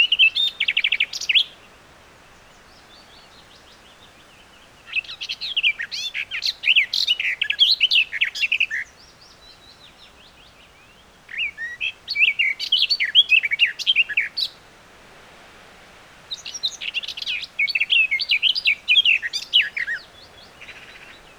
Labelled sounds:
Garden Warbler (Sylvia borin)